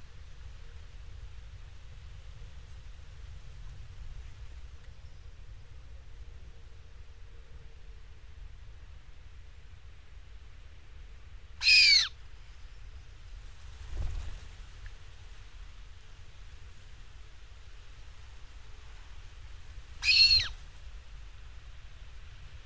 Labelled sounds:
Montagu's Harrier (Circus pygargus)
- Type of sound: call